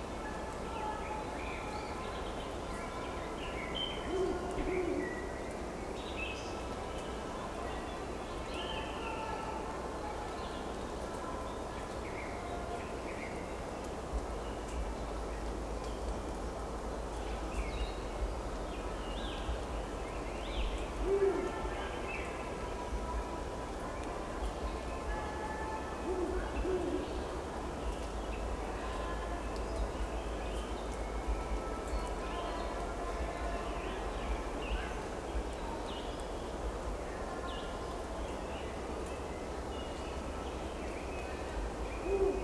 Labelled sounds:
Ural Owl (Strix uralensis)